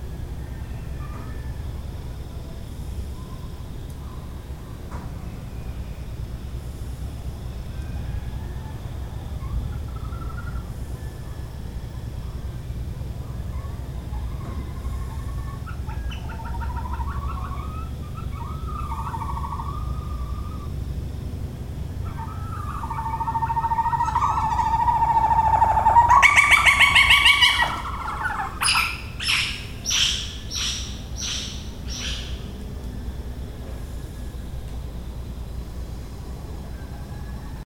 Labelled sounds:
Asian Barred Owlet (Glaucidium cuculoides)
- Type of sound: song